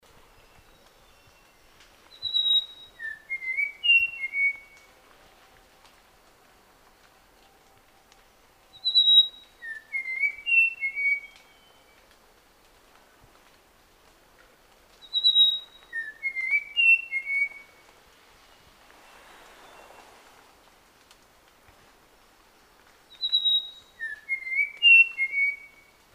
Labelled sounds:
Papuan Logrunner (Orthonyx novaeguineae)
- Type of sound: song
- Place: 'Ambua Lodge', Southern Highlands, Papua New Guinea
- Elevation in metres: 2300
- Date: 2009-08-03 16:50